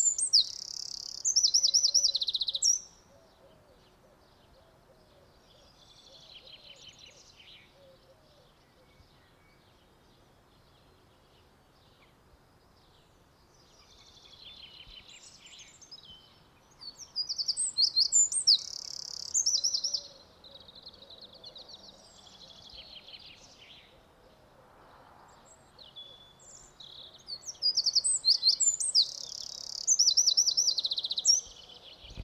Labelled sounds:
Eurasian Wren (Troglodytes troglodytes)
- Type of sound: song